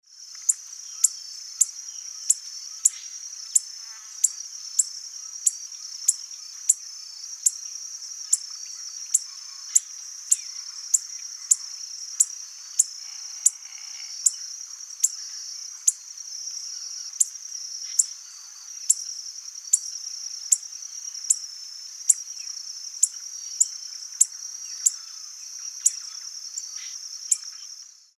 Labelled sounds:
White-tailed Goldenthroat (Polytmus guainumbi)
- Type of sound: song
- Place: Estancia Caparu, Santa Cruz, Bolivia
- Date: 2006-09-05